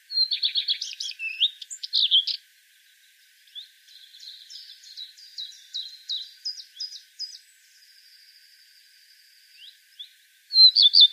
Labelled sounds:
Common Redstart (Phoenicurus phoenicurus)